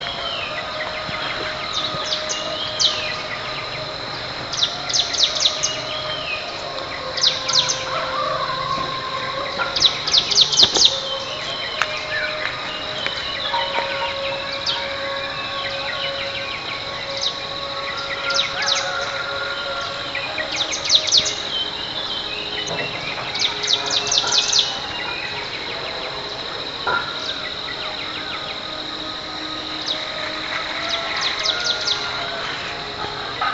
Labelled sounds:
Rufescent Prinia (Prinia rufescens)
- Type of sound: call, song
- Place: Lao Cai, Vietnam
- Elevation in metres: 160
- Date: 2009-04-07 05:00